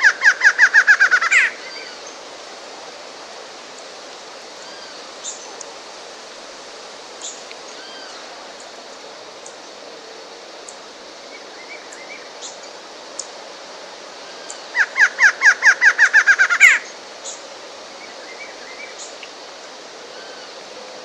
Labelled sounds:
Barred Antshrike (Thamnophilus doliatus)
- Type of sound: song